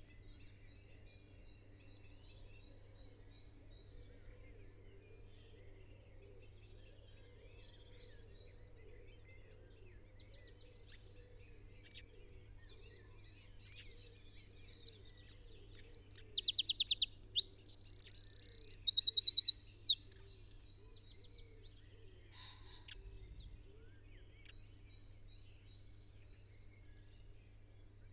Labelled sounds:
Eurasian Wren (Troglodytes troglodytes)
- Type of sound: song